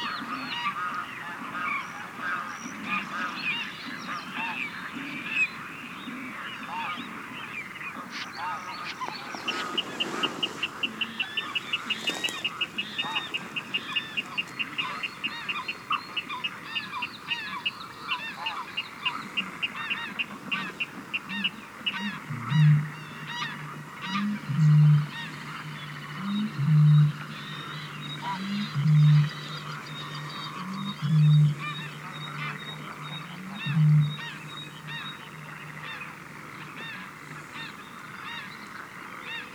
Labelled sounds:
Eurasian Bittern (Botaurus stellaris)
- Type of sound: call